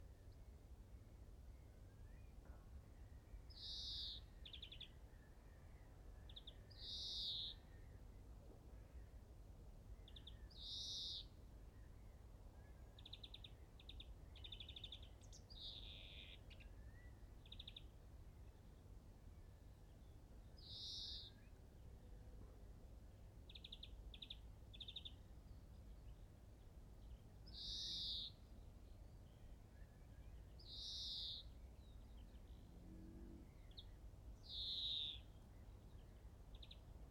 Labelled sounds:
European Greenfinch (Chloris chloris)
- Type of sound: call, song
- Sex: male
- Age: adult
- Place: Lancaster District (near Aldcliffe), Lancashire, England, United Kingdom
- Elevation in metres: 10
- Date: 2023-03-04 09:00
- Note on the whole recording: Single bird calling from top of tree